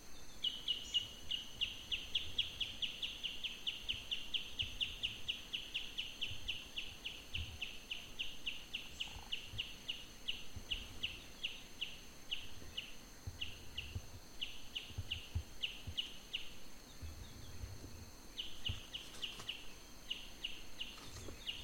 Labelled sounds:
Yellow-whiskered Greenbul (Eurillas latirostris)
- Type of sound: call
- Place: Rubanda (near Kanaba), Wilaya ya Kisoro, Mkoa wa Magharibi, Uganda
- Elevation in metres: 2300
- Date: 2005-11-21 11:00
- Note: No modification. Along a trail in Echuya Forest Reserve, but no exact coordinates